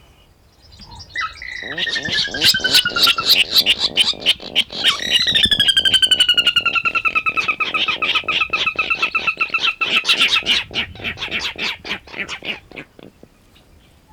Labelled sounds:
Sora (Porzana carolina)
- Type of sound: call, whinny
- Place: Mary Ann Creek Road, Okanogan Co., Washington, United States
- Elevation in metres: 1100
- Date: 2021-05-12 17:53